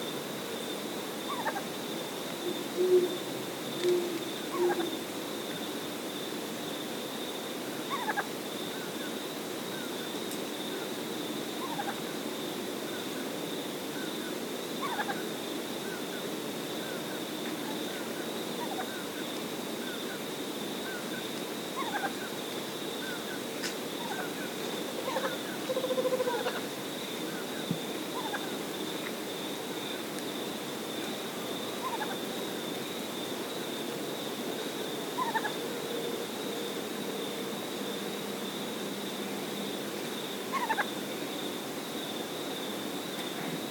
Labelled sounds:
Western Screech Owl (Megascops kennicottii)